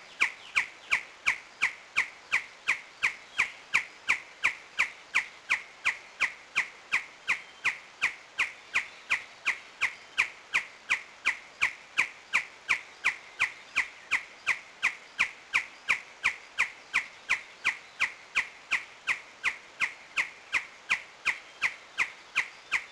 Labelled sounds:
Rufous-vented Tapaculo (Scytalopus femoralis)
- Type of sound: song